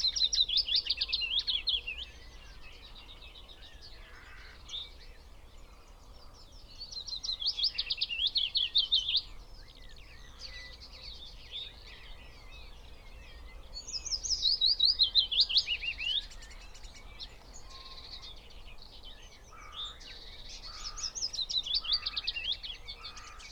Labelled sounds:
Willow Warbler (Phylloscopus trochilus)
- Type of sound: song